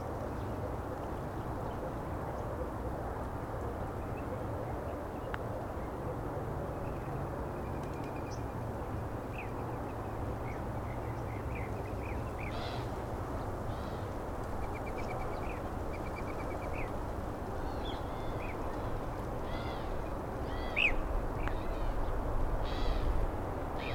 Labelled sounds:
Blue-cheeked Bee-eater (Merops persicus)